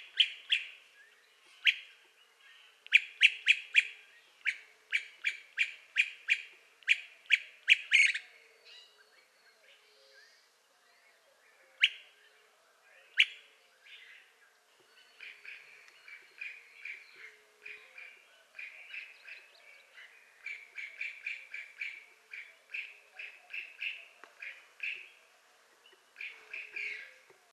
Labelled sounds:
Brown-crested Flycatcher (Myiarchus tyrannulus)
- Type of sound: call